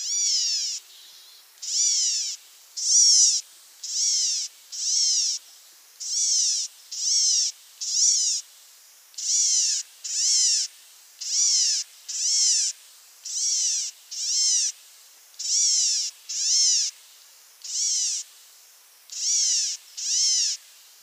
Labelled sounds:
California Gnatcatcher (Polioptila californica)
- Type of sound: call